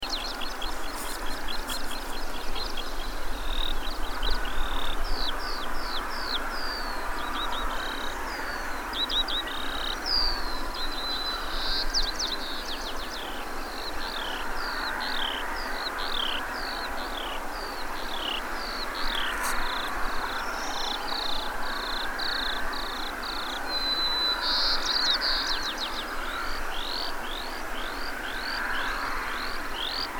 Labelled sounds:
Eurasian Skylark (Alauda arvensis)
- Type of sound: song
- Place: Victoria Airport, North Saanich, Vancouver Island, BC, Canada
- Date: 2013-04-21 06:39